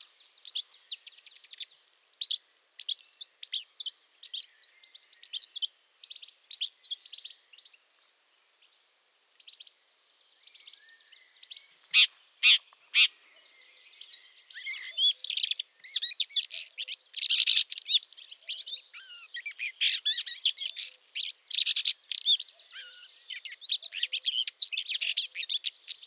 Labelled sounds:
Red-backed Shrike (Lanius collurio)